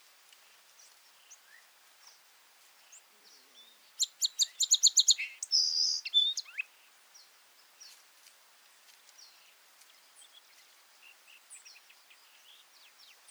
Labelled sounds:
Song Sparrow (Melospiza melodia)
- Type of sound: song